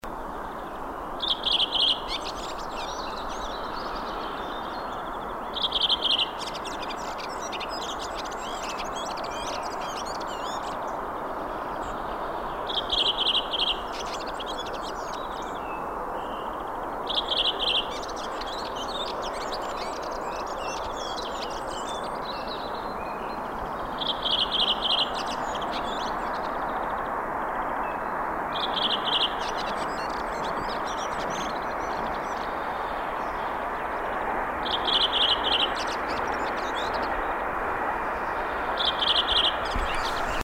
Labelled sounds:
Redwing (Turdus iliacus)
- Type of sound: song
- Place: Espoo, Helsinki, Uusimaa, Finland
- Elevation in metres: 20
- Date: 2009-04-22 06:00